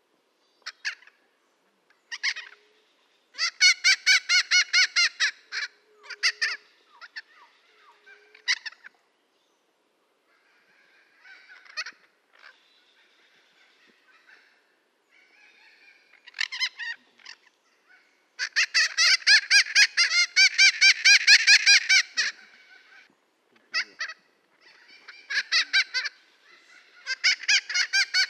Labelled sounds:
Thick-billed Parrot (Rhynchopsitta pachyrhyncha)
- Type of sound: call